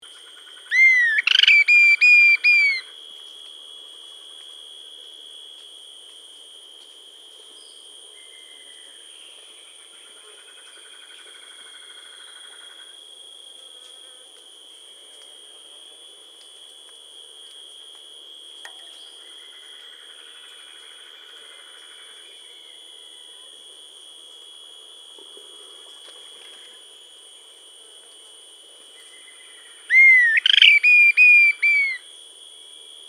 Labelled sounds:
Dusky-tailed Flatbill (Ramphotrigon fuscicauda)
- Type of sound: song
- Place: Cristalino Jungle Lodge, MT, Brazil
- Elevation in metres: 250
- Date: 2009-09-14 09:00